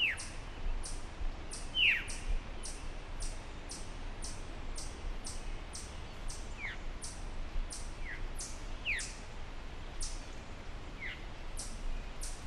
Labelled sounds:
Veery (Catharus fuscescens)
- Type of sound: call